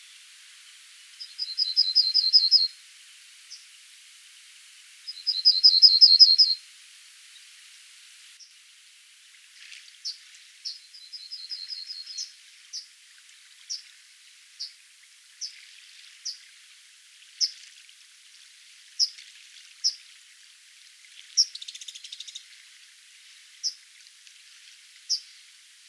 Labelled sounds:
Yellowhammer (Emberiza citrinella)
- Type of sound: alarm call, call, song
- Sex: female, male
- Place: Seljelvnes, Balsfjord kommune, Troms og Finnmark, Norway
- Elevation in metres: 3
- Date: 2020-06-20 23:00
- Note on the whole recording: Mixpre3 II & Telinga MK2 directed to birds 15 meters away. Full gain 32 bit float file and then normalized in Audition and further edit in Audicity